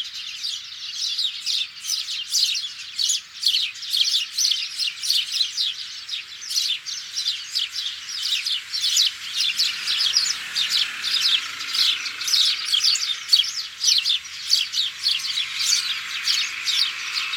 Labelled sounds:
Spanish Sparrow (Passer hispaniolensis)
- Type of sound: call